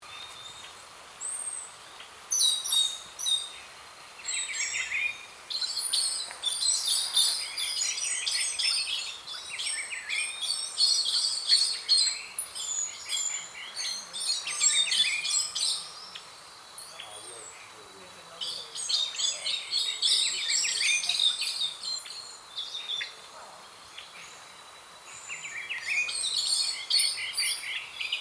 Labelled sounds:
Blacksmith Thrush (Turdus subalaris)
- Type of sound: song
- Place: Vale da Benção, Chapada dos Guimarães, Mato Grosso, Brazil
- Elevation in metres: 700
- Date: 2023-09-14 15:30